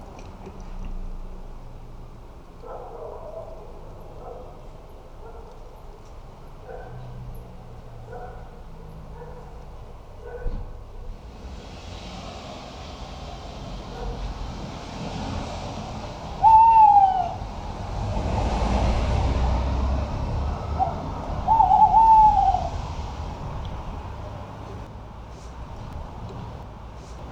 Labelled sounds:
Tawny Owl (Strix aluco)
- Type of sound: song